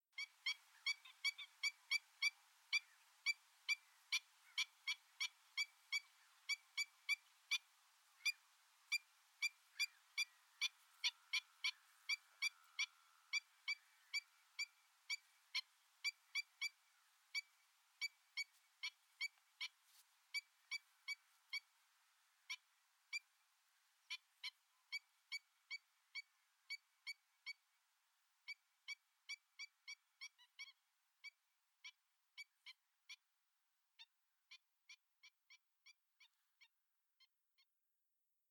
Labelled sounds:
Black-winged Stilt (Himantopus himantopus)
- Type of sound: call
- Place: Cavallino-Treporti, Città Metropolitana di Venezia, Veneto, Italy
- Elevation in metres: 0
- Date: 2018-07-04 07:30